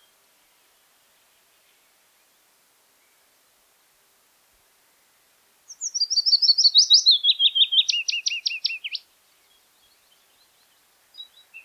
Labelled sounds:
Willow Warbler (Phylloscopus trochilus)
- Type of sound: song